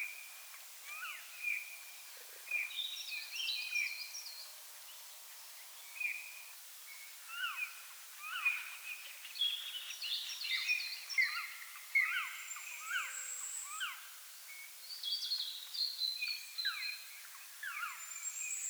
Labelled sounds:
Eurasian Bullfinch (Pyrrhula pyrrhula)